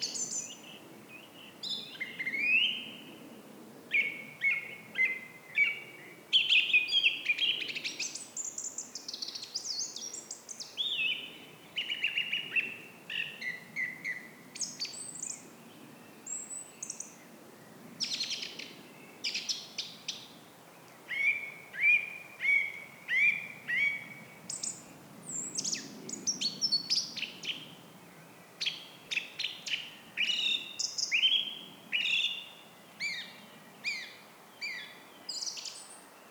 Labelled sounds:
Song Thrush (Turdus philomelos)
- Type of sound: song